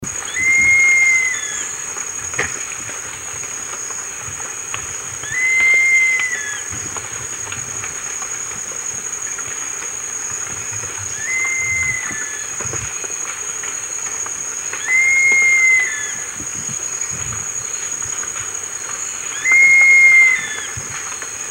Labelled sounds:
Plumbeous Hawk (Cryptoleucopteryx plumbea)
- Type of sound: song
- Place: Pichincha: Río Silanche N Simón Bolívar, Ecuador
- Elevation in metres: 480
- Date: 1997-05-29 07:30